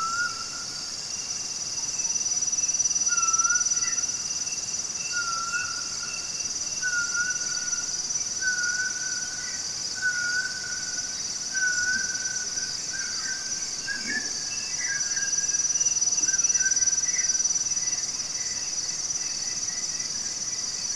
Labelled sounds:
Solomons Frogmouth (Rigidipenna inexpectata)
- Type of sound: song